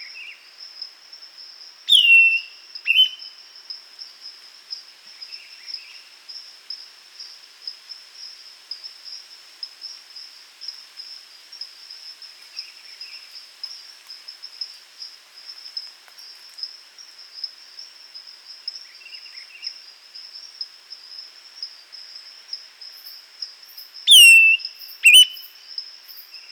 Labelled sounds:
Greenish Schiffornis (Schiffornis virescens)
- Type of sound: Song